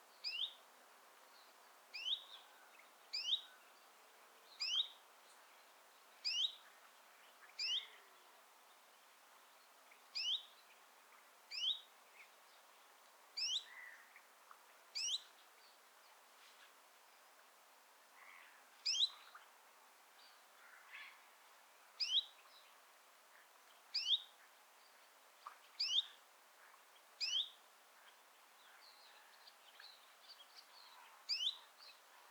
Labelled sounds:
Common Chiffchaff (Phylloscopus collybita)
- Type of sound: call